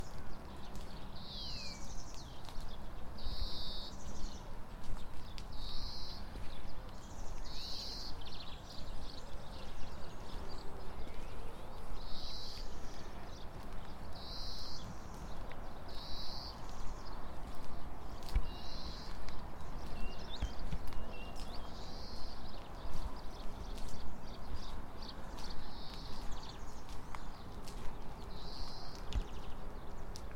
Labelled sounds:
European Greenfinch (Chloris chloris)
- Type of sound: song
- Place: Tarragonès (near Cambrils), Tarragona, Catalunya, Spain
- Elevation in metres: 30
- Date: 2020-05-15 08:30